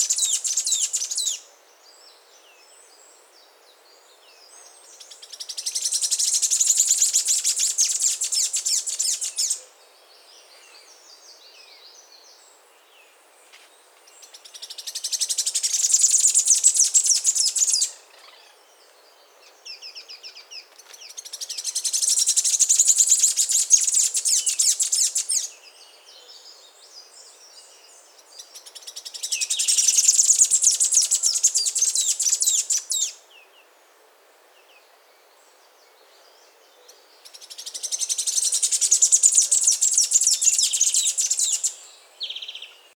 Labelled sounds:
Oleaginous Hemispingus (Sphenopsis frontalis)
- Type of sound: song